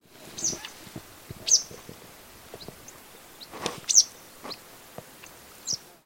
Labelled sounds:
Eastern Yellow Wagtail (Motacilla tschutschensis)
- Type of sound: call
- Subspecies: plexa
- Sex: female
- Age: adult
- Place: Taymylyr, Bulunsky District, Sakha Republic, Russian Federation
- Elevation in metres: 20
- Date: 2016-07-06 15:00
- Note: Same individual as in XC676036